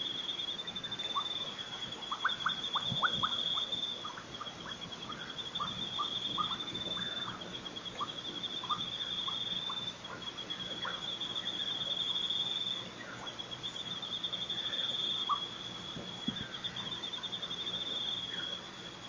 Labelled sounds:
Pauraque (Nyctidromus albicollis)
- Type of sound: calls? song?